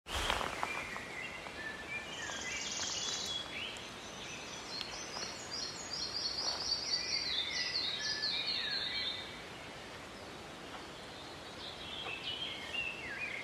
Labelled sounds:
Red-breasted Flycatcher (Ficedula parva)
- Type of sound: song
- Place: Nedre Hällesvatten, Svartedalen, Kungälv Municipality, Västra Götalands län, Sweden
- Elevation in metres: 140
- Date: 2023-06-05 06:00